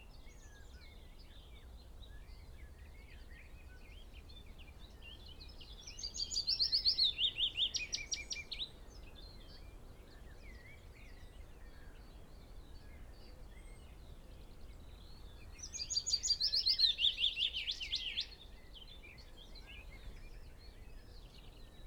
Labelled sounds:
Willow Warbler (Phylloscopus trochilus)
- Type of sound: song